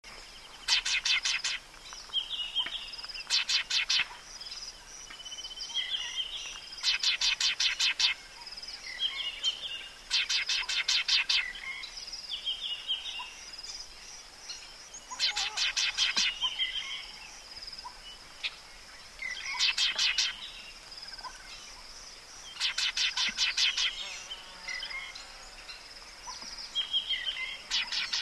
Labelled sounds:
Trilling Cisticola (Cisticola woosnami)
- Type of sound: call
- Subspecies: woosnami
- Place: northeast of Lk Mburo NP, Uganda
- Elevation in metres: 1295
- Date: 2015-09-11 17:36